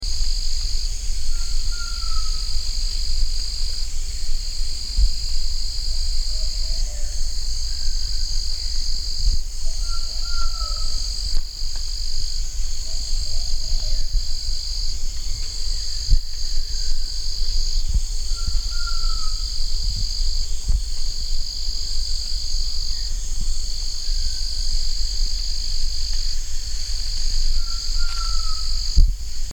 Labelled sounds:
Ochre-striped Antpitta (Grallaria dignissima)
- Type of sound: song
- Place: Yuturi Lodge, Orellana, Ecuador
- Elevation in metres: 2000
- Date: 2003-12-02 8:30